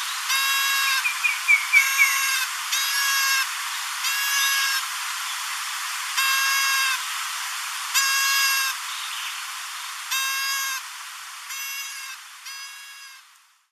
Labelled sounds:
Green-backed Camaroptera (Camaroptera brachyura)
- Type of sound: call